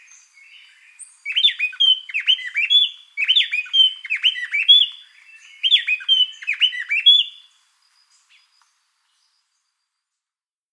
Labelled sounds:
Grey-breasted Wood Wren (Henicorhina leucophrys)
- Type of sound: song
- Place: Mindo, Pichincha, Ecuador
- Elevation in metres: 1200
- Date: 2015-02-02 10:00
- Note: same bird as XC212076